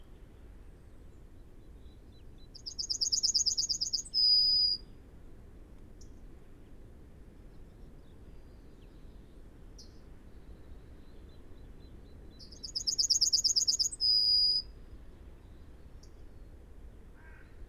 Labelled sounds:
Yellowhammer (Emberiza citrinella)
- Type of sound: song
- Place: Ryedale District (near West Lutton), North Yorkshire, England, United Kingdom
- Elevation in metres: 100
- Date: 2015-03-23 07:07